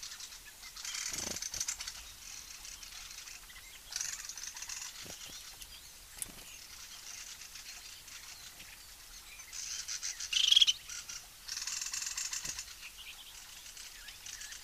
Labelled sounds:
Mistle Thrush (Turdus viscivorus)